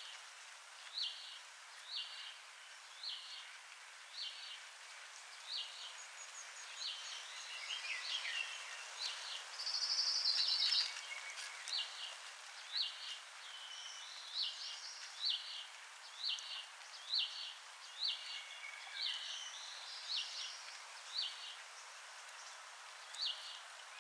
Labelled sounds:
Colima Warbler (Leiothlypis crissalis)
- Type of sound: song